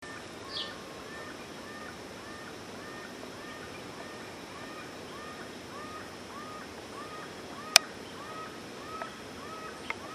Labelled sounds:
Laughing Falcon (Herpetotheres cachinnans)
- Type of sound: call
- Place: Araranguá, Araranguá, Santa Catarina, Brazil
- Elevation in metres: 10
- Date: 2011-05-29 07:00